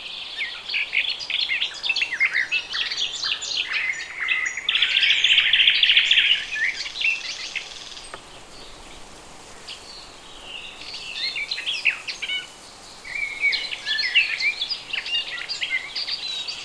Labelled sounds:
Garden Warbler (Sylvia borin)
- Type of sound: song